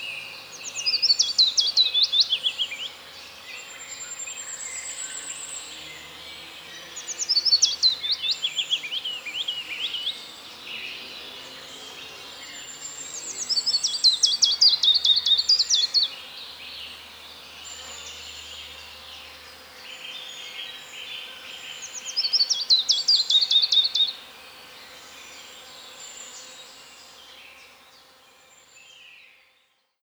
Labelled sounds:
Willow Warbler (Phylloscopus trochilus)
- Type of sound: song